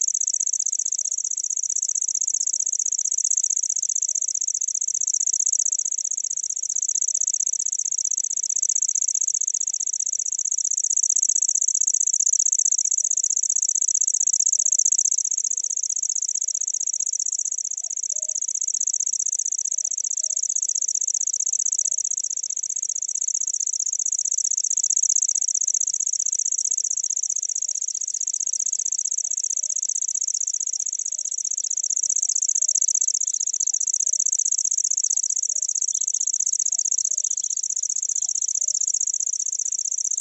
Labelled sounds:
Lanceolated Warbler (Locustella lanceolata)
- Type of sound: song